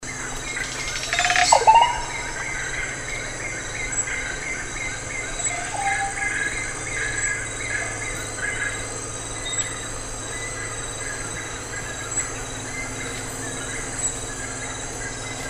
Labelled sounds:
Olive Oropendola (Psarocolius bifasciatus)
- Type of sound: song
- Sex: male
- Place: Itaituba, Para, Brazil
- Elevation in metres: 80
- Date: 2012-07-26 10:00